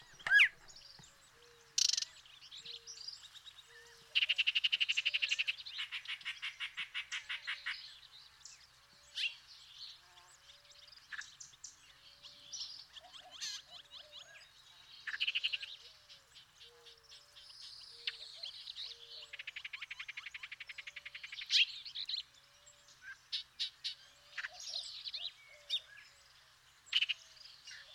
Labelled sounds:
Yellow-breasted Chat (Icteria virens)
- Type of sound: song
- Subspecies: auricollis
- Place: Salina, Sinaloa, Mexico
- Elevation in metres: 0
- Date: 2020-06-27 09:30